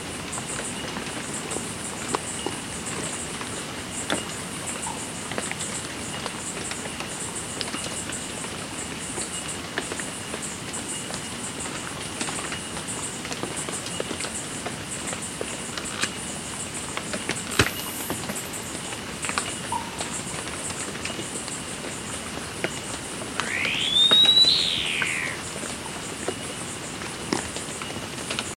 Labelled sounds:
Swallow-tailed Nightjar (Uropsalis segmentata)
- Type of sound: song